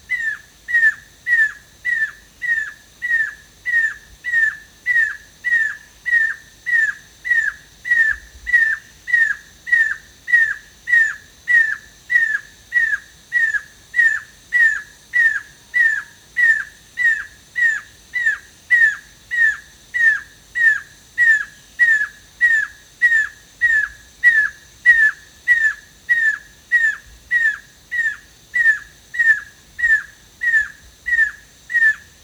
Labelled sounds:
Black-throated Wren-Babbler (Turdinus atrigularis)
- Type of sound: song